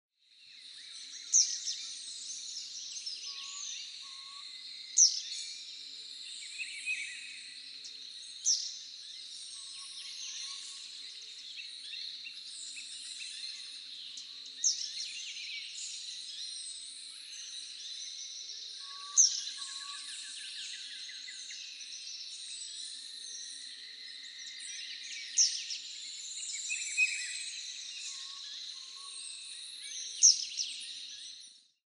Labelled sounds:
Cinnamon Flycatcher (Pyrrhomyias cinnamomeus)